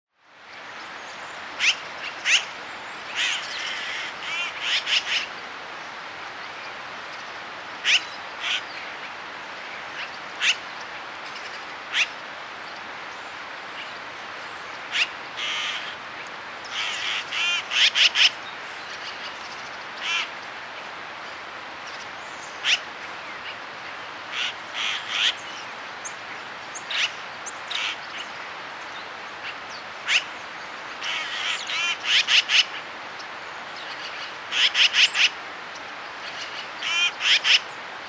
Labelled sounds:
Yellow-billed Magpie (Pica nuttalli)
- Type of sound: call
- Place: Lone Tree Rd (near Hollister), San Benito County, California, United States
- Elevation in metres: 170
- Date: 2017-01-25 07:13
- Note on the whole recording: three birds, one close above me in tree